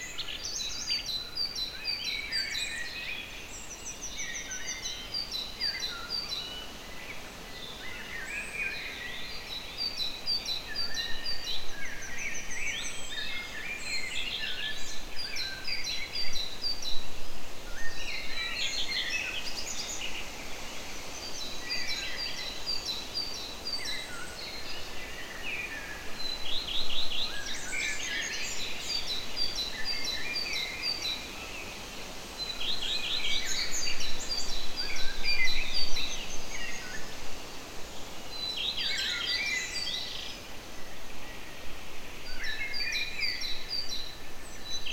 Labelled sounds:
Great Tit (Parus major)
- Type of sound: song
- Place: Dubrava, Brescki rajon, Brest Region, Belarus
- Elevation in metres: 160
- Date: 2021-05-20 05:00